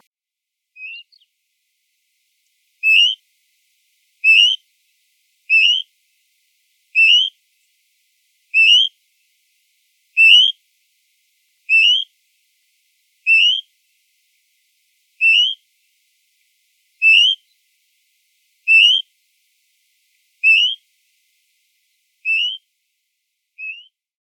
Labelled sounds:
Ant-eating Chat (Myrmecocichla formicivora)
- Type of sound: subsong
- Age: adult
- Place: City of Matlosana, Southern DC, North West, South Africa
- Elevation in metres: 1400
- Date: 2020-08-10 07:30
- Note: Calling from fence on side of road